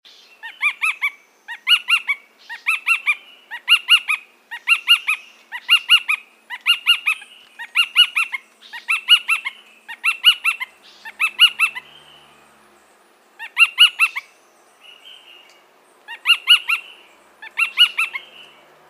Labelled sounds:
Caracas Tapaculo (Scytalopus caracae)
- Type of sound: song
- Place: Colonia Tovar, Aragua, Venezuela
- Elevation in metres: 2100
- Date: 2009-02-28